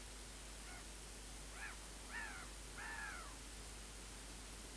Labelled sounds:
Black-headed Gull (Chroicocephalus ridibundus)
- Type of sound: flight call, nocturnal flight call
- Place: Hov, Uppsala, Uppsala län, Sweden
- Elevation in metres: 30
- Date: 2017-04-27 23:00